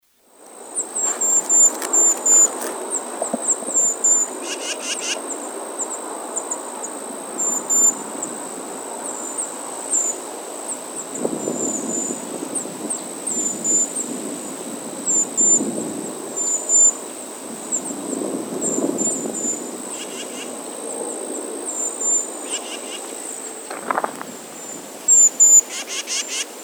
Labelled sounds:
Black-crested Titmouse (Baeolophus atricristatus)
- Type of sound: call
- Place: Edinburg, Hidalgo, Texas, United States
- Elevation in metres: 20
- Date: 2016-12-24 09:00
- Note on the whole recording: Calls in response to playback from one of two pairs moving about in agitated manner (1-2m up) in open grassy Prosopis-dominated S Texas brushland